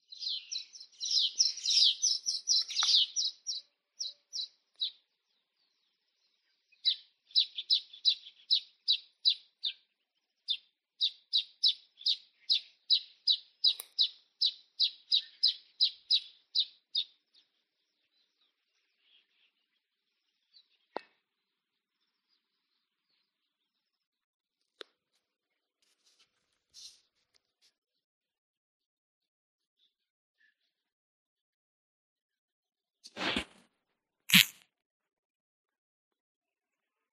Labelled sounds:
Baya Weaver (Ploceus philippinus)
- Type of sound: alarm call, call
- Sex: male
- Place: BTPS-DEEPNAGAR-500 MW TURBINE/400KV YARD ROAD, India
- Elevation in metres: 200
- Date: 2016-08-19